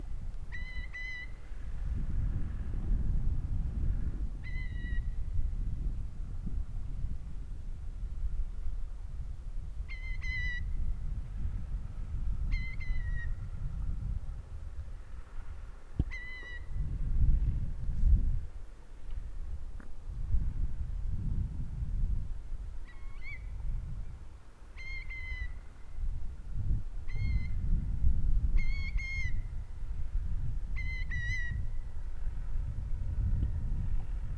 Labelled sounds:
Eurasian Curlew (Numenius arquata)
- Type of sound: alarm call
- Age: adult
- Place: Kilmory, Isle of Rum, Scotland, United Kingdom
- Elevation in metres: 20
- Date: 2021-06-06 21:49